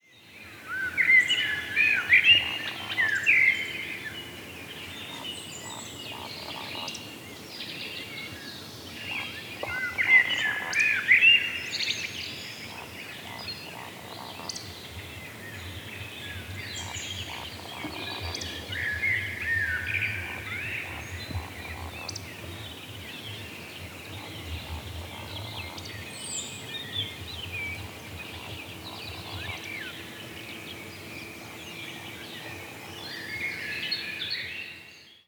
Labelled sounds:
Eurasian Woodcock (Scolopax rusticola)
- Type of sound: song
- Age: adult
- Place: Naturpark Stromberg-Heuchelberg, Baden-Württemberg, Germany
- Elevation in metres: 300
- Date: 2020-05-21 21:24
- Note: This one is more distant, flying from east to west. High-pass filter 75 Hz 48 dB, Volume +10 dB